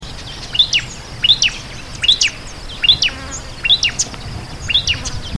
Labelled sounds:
Singing Cisticola (Cisticola cantans)
- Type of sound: call
- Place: Nyeri, Kenya
- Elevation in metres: 1700
- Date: 2016-01-25 16:50